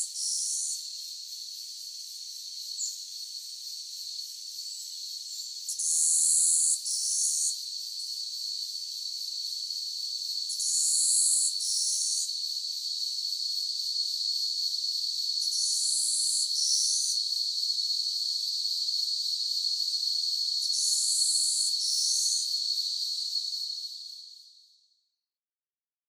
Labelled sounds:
Orange-billed Sparrow (Arremon aurantiirostris)
- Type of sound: song